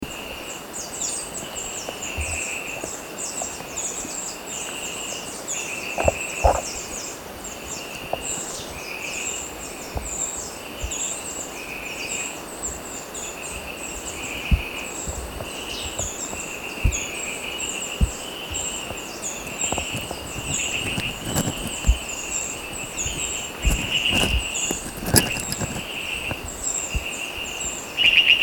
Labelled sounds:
Chestnut-faced Babbler (Zosterornis whiteheadi)
- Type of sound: call
- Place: Mount Polis, Mountain Province, Luzon, Philippines
- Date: 2000-01-02
- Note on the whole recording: various calls of flock